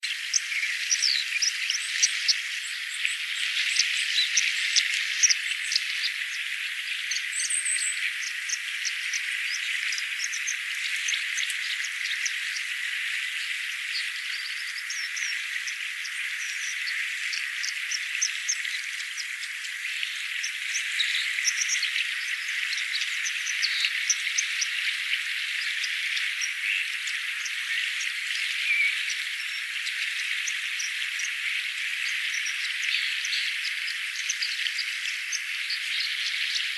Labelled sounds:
White-throated Dipper (Cinclus cinclus)
- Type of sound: song
- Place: Augsburg, Lech km 47, 0--km 50, 4, Germany
- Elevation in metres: 500
- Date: 2013-11-21 09:30
- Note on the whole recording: sorry for bad quality...bird was perched at the other side of river Lech - 50 m distance